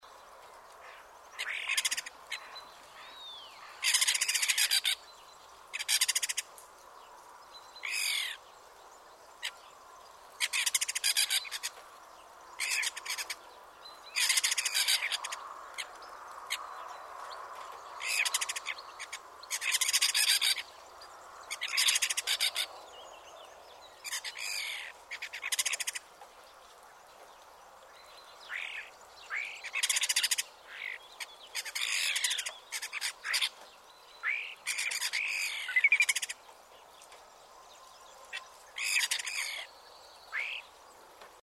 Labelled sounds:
Spotless Starling (Sturnus unicolor)
- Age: adult
- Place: Sassari, Provincia di Sassari, Sardegna, Italy
- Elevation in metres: 60
- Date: 2023-04-02 11:00